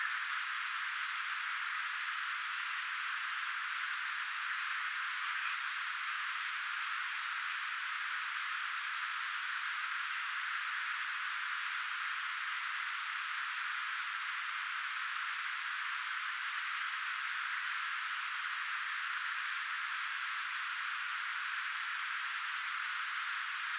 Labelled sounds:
Green-headed Oriole (Oriolus chlorocephalus)
- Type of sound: call